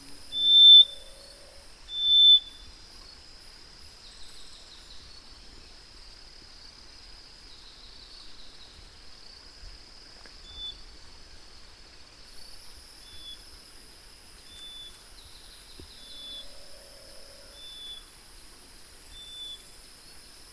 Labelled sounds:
Black-faced Rufous Warbler (Bathmocercus rufus)
- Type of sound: song